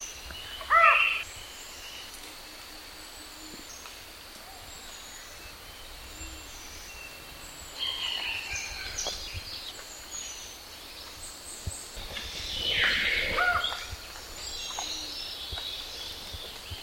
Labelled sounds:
Spot-tailed Sparrowhawk (Accipiter trinotatus)
- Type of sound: call, song
- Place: Lore Lindu National Park, Sulawesi, Indonesia
- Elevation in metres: 1900
- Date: 2013-09-29 16:00